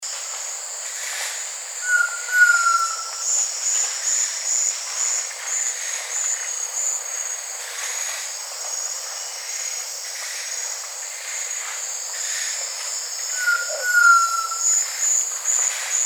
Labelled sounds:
Ochre-striped Antpitta (Grallaria dignissima)
- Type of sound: song
- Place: Providencia Trail, Parque Nacional Yasuni, Orellana, Ecuador
- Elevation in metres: 250
- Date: 2009-07-05 10:45
- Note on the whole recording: Response to whistled imitation from a bird (same as XC94997) seen on ground in humid terra firme forest with moderate understory near treefall gap. Stands more upright than most Grallarias I know